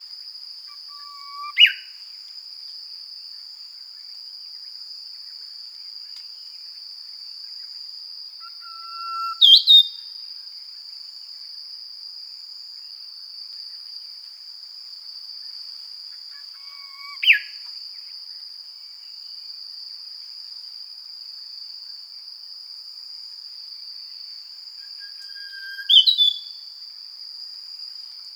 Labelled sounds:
Fiji Bush Warbler (Horornis ruficapilla)
- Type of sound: song
- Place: Cakaudrove, Northern Division, Fiji
- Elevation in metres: 300
- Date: 2017-07-29 06:27